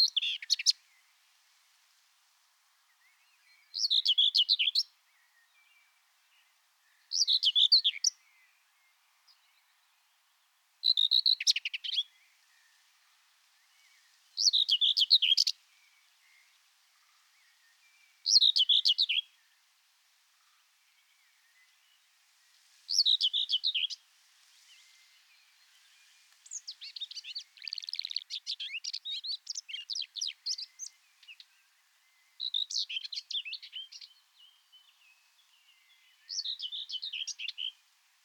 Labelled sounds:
Common Whitethroat (Curruca communis)
- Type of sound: song